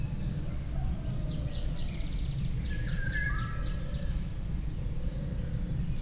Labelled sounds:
Tree Pipit (Anthus trivialis)
- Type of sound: song
- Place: Jelka, Galanta, Trnavský kraj, Slovakia
- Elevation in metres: 120
- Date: 2019-06-01 05:00
- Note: Part of long recording, no modified, no filtering, no change. Mixed forest, cca 50-60 year old Pinus sylvestris